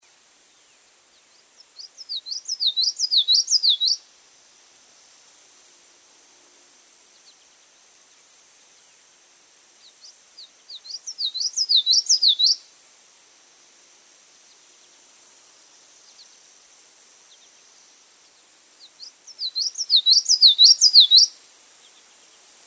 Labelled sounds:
Common Yellowthroat (Geothlypis trichas)
- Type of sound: song
- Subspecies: typhicola
- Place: Rankin Bottoms, White Pine, Tennessee, United States
- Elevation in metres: 100
- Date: 2010-07-21